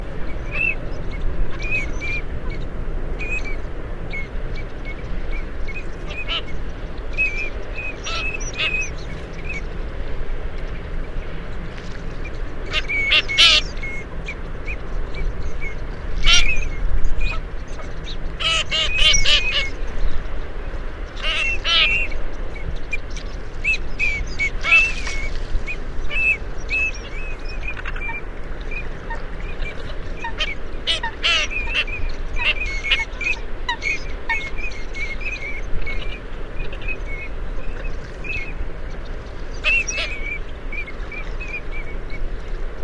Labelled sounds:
Eurasian Teal (Anas crecca)
- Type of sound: call
- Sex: female, male
- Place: polder de Robbenjager, Texel, Noord-Holland, Netherlands
- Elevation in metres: 0
- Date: 2016-02-12 09:30
- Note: Small flock of Teals displaying